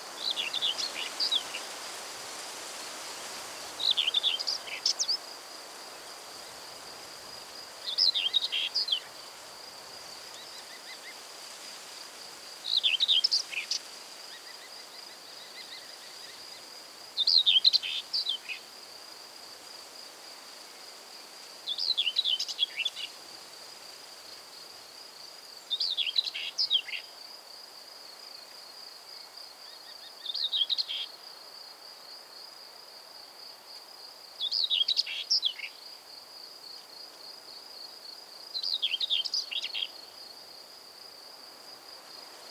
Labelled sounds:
Common Whitethroat (Curruca communis)
- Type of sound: song